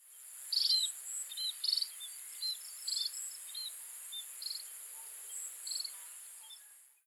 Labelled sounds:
White-rumped Munia (Lonchura striata)
- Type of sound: call
- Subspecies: acuticauda
- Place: Nong Pen, Vientiane Prefecture, Laos
- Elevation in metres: 170
- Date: 2020-05-10 07:00